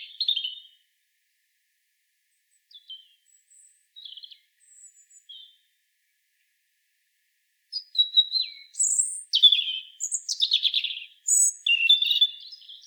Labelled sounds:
European Robin (Erithacus rubecula)
- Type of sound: song